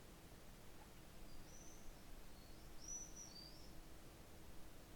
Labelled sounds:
Common Swift (Apus apus)
- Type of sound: nocturnal flight call
- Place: Gorredijk, Opsterland, Friesland, Netherlands
- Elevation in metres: 0
- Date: 2022-06-14 02:30